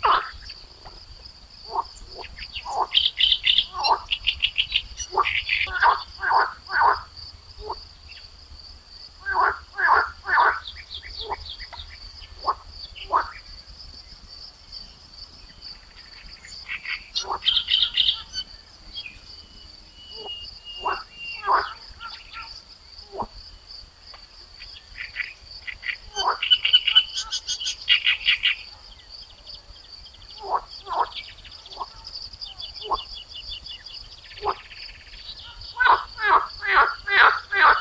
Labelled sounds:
Great Reed Warbler (Acrocephalus arundinaceus)
- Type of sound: song